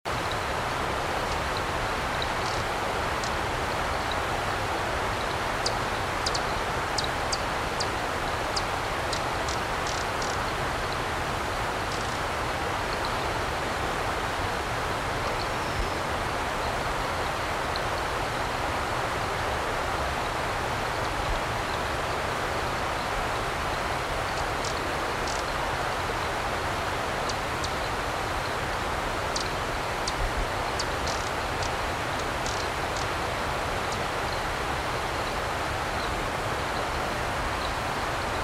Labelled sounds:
Sparkling Violetear (Colibri coruscans)
- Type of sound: call
- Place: Área La Ceja/Toche, Colombia
- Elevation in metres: 2800
- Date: 1998-06-08